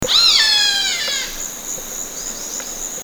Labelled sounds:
Slender-billed Kite (Helicolestes hamatus)
- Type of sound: canto
- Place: Reserva do Seu Luis, Couto Magalhaes-TO, Tocantins, Brazil
- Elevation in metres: 170
- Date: 2016-03-08 08:45
- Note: habitat:Transição (amaz./cerr.) - Mata Ciliar; recorder:Sony PCM-M10; microphone:Sennheiser ME-066; volume setting:7.; weather:Nublado